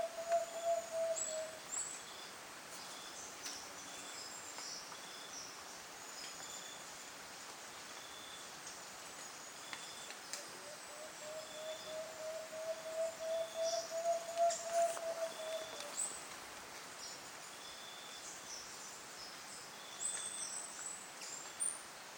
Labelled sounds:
Plain-backed Antpitta (Grallaria haplonota)
- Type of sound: song